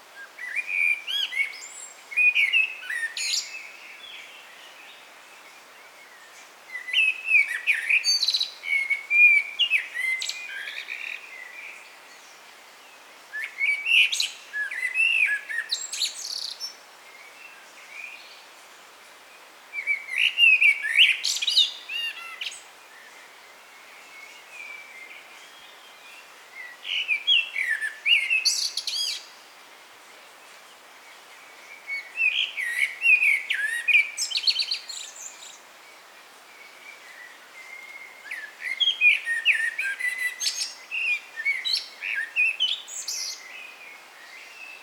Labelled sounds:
Common Blackbird (Turdus merula)
- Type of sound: song